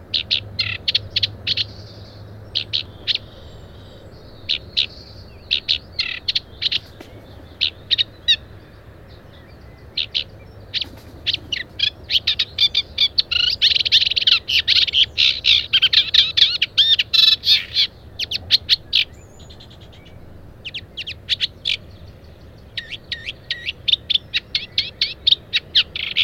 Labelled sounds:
Eurasian Reed Warbler (Acrocephalus scirpaceus)
- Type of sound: song